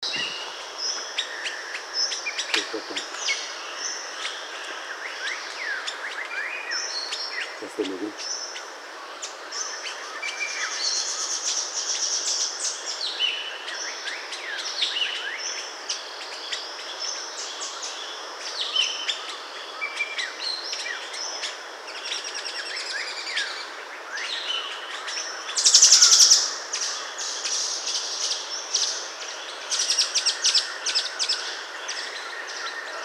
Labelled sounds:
Beautiful Nuthatch (Sitta formosa)
- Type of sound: call
- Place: Yongkala side-valley, Bhutan
- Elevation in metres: 1500
- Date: 2019-11-16 06:55
- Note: Two birds at eye level flitting about mossy branches and calling to each other, with chasing also. Possibly near old or upcoming nest site. No doubt one of the birds being the previously recorded singing individual here